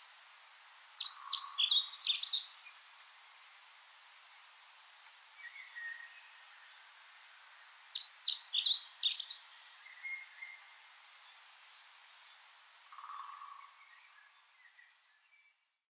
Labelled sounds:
Dunnock (Prunella modularis)
- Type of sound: song